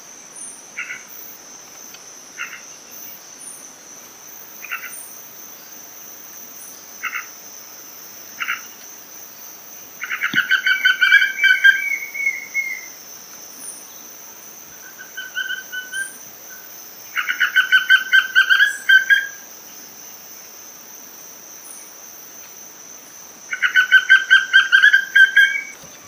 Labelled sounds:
Wing-barred Piprites (Piprites chloris)
- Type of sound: song
- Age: adult
- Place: Itapoá, Santa Catarina, Brazil
- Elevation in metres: 20
- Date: 2020-02-14 9:30